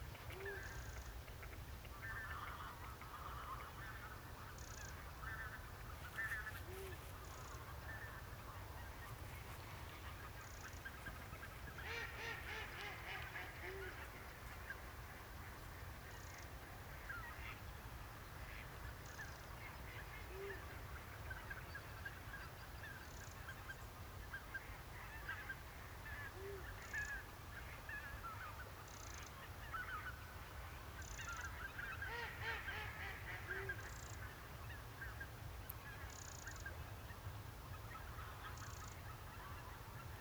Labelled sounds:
Eurasian Eagle-Owl (Bubo bubo)